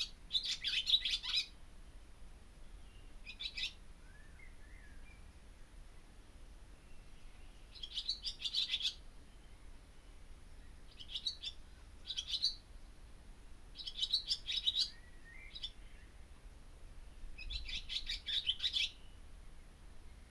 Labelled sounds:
Barn Swallow (Hirundo rustica)